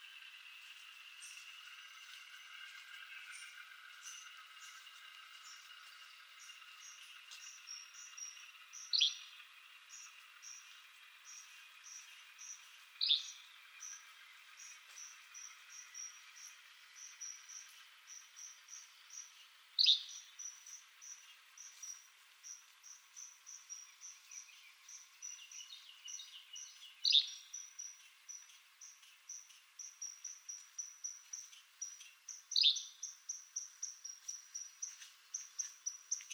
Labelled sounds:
Yellow-bellied Flycatcher (Empidonax flaviventris)
- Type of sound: song